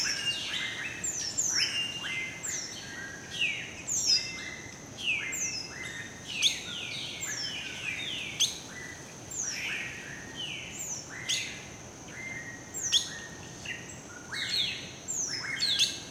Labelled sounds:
Melodious Blackbird (Dives dives)
- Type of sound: call